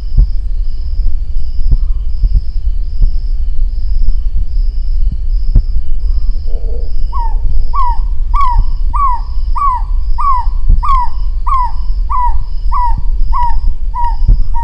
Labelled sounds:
African Barred Owlet (Glaucidium capense)
- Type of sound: call